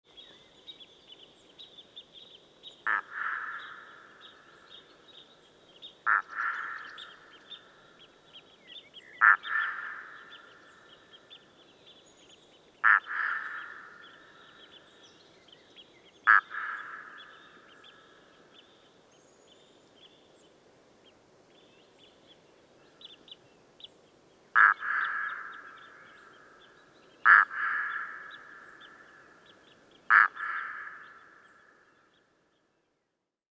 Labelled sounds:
Parrot Crossbill (Loxia pytyopsittacus)
- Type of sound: flight call
- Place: Tivedens National Park, Västergötland, Sweden
- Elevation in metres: 170
- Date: 2014-07-15 07:13
- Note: Alarm call Red-throated Loon